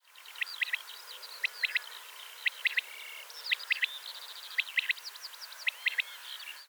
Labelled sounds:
Common Quail (Coturnix coturnix)
- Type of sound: song
- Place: Main-Taunus-Kreis (near Hochheim am Main), Darmstadt, Hessen, Germany
- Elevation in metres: 130
- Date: 2021-04-25 06:30